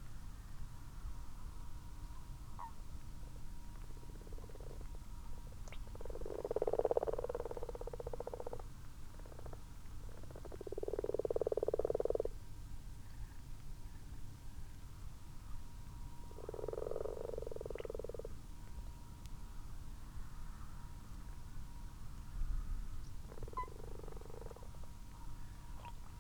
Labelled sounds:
Common Frog (Rana temporaria)
- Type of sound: advertisement call